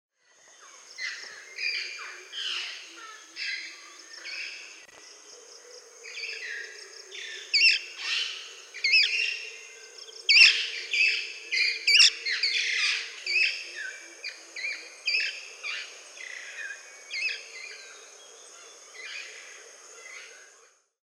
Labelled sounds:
Alexandrine Parakeet (Psittacula eupatria)
- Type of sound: call
- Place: Road to Chidya Tapu, South Andaman County, Andaman and Nicobar Islands, India
- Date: 2017-04-24 17:00